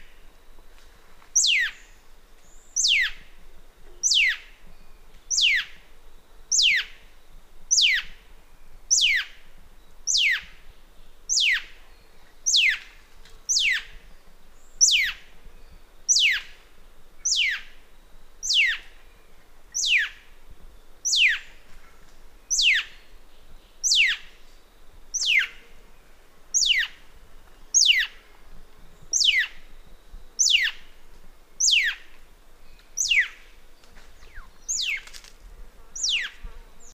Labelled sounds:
Black Pitohui (Melanorectes nigrescens)
- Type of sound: call?